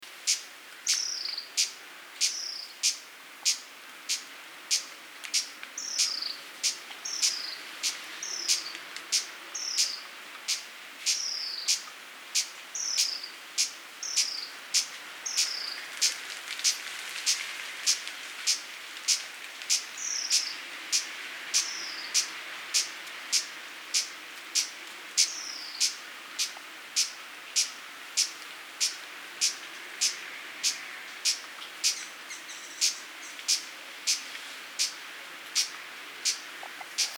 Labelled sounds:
Talamanca Hummingbird (Eugenes spectabilis)
- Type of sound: call
- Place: Poás Volcano, Provincia de Alajuela, Costa Rica
- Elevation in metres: 2600
- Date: 2016-11-29 07:47